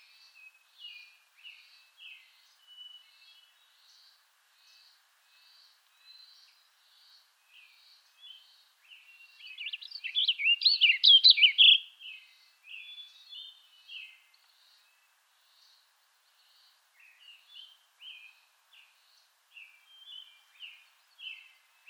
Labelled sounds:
Warbling Vireo (Vireo gilvus)
- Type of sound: song